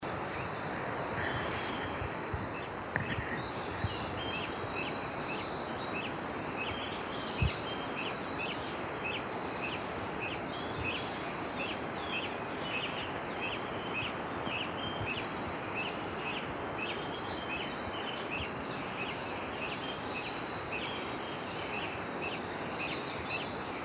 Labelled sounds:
White-whiskered Hermit (Phaethornis yaruqui)
- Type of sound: call, flight call
- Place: El Oro: Daucay, Ecuador
- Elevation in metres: 600
- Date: 1993-04-18 6:21